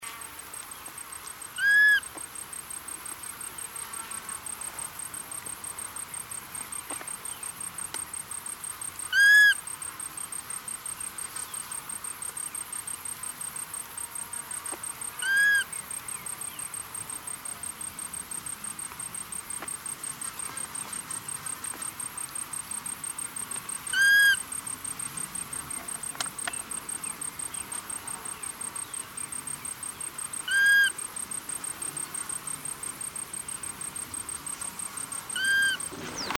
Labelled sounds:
Swainson's Flycatcher (Myiarchus swainsoni)
- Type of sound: call
- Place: Arujá, São Paulo, Brazil
- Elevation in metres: 850
- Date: 2001-10-12 13:27
- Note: cleared area bordered by dry scrub and bracken